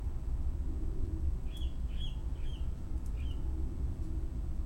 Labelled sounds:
Water Rail (Rallus aquaticus)
- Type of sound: nocturnal flight call
- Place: Dunkerque, Nord, Hauts-de-France, France
- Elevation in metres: 10
- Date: 2023-06-22 00:30